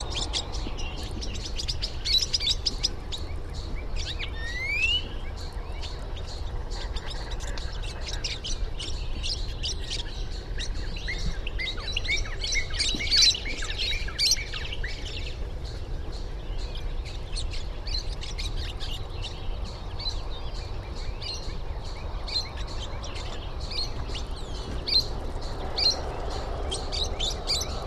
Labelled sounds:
Mexican Parrotlet (Forpus cyanopygius)
- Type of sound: flight call
- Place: rancho la felicidad cuauthemoc Colima, Colima, Mexico
- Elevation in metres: 600
- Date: 2016-05-18 09:00